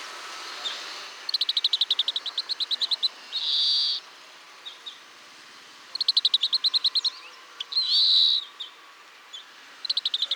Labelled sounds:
Grey-capped Greenfinch (Chloris sinica)
- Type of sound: song
- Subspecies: sinica
- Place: Ruyuan, Ruyang County, Guangdong, China
- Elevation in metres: 550
- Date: 2009-04-26 11:00
- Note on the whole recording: Normalised, 12dB HP filter at 1.5kHz. Edge of town agricultural area